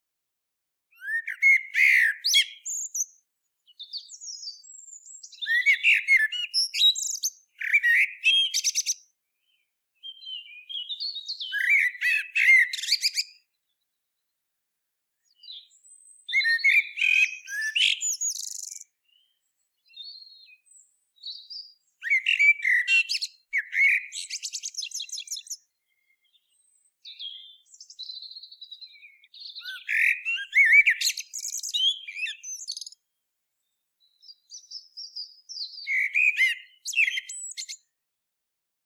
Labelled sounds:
Common Blackbird (Turdus merula)
- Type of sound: song
- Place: Im Hesgarten, Essen-Werden, Nordrhein-Westfalen, Germany
- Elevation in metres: 110
- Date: 2017-05-14 04:39